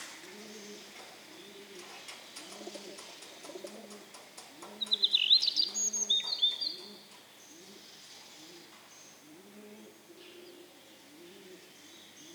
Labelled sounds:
Common Redstart (Phoenicurus phoenicurus)